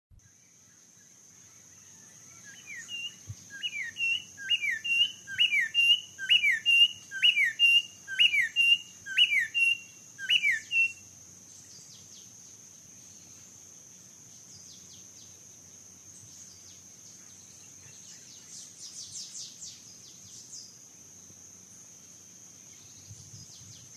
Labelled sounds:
Stripe-breasted Wren (Cantorchilus thoracicus)
- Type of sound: song
- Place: Las Delicias, Nicaragua
- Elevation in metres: 0
- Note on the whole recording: two very different songs. score for latter drawn-out slow series of fluting notes